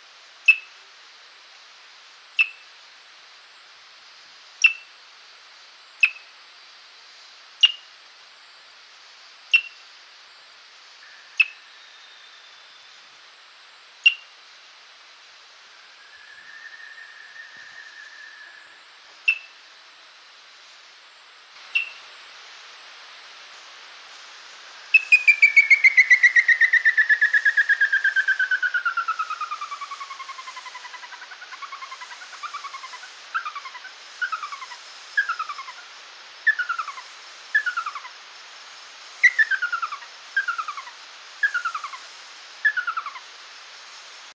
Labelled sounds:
Slaty Bristlefront (Merulaxis ater)